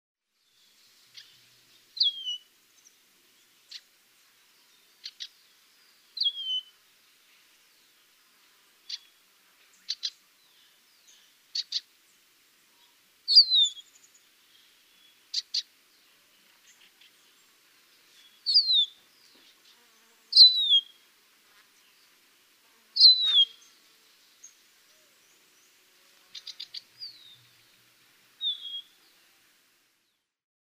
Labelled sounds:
Lesser Goldfinch (Spinus psaltria)
- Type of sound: call
- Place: San Antonio area, Perija, Cesar, Colombia
- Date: 2021-11-09 13:30